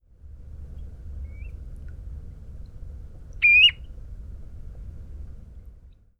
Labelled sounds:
Common Ringed Plover (Charadrius hiaticula)
- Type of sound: call
- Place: Hyères, Var, Provence-Alpes-Côte d'Azur, France
- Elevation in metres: 0
- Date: 2020-05-05 17:55